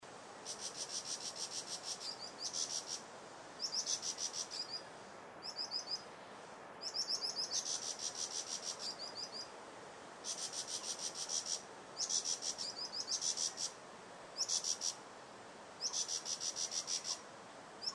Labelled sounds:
Grey-cheeked Fulvetta (Alcippe morrisonia)
- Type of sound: call
- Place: Fuyuan Forest Park, Hualien County, Taiwan
- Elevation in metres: 300
- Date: 2012-03-29 09:00
- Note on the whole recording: 3 kind of calls alternating, presumably all alarm calls